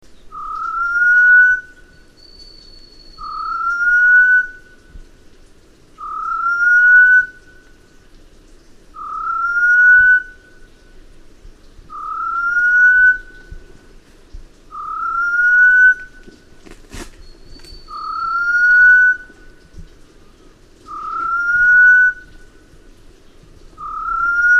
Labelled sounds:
Chestnut-breasted Partridge (Arborophila mandellii)
- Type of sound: song
- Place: Dibang Valley, Arunachal Pradesh, India
- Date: 2006-03-17